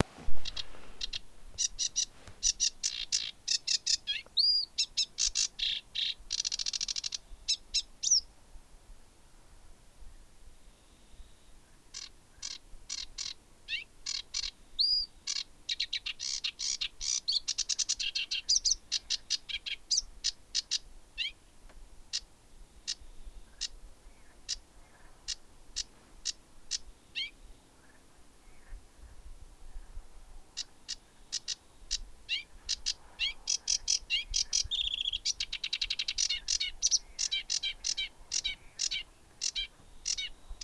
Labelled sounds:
Sedge Warbler (Acrocephalus schoenobaenus)
- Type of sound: mimicry/imitation, song
- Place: Cham (near Runding), Oberpfalz, Bayern, Germany
- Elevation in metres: 380
- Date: 2020-05-31 00:00
- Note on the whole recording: same bird as XC563699; no filters applied, recorded with cell phone (moto G5 Plus) at night with low background noise; singing from ditch between fields